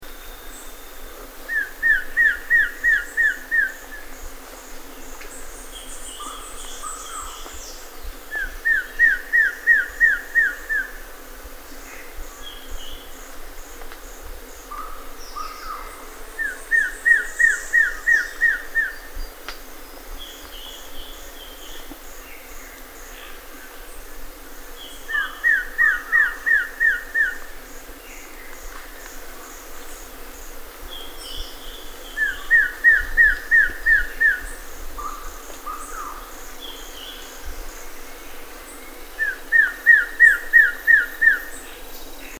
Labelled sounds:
White-bearded Antshrike (Biatas nigropectus)
- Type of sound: song
- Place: Intervales State Park, São Paulo, Brazil
- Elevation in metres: 850
- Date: 2015-12-08 08:00